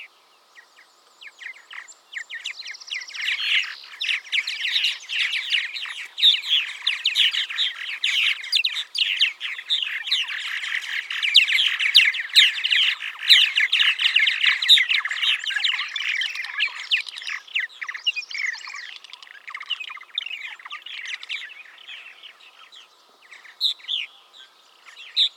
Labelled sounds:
Purple Martin (Progne subis)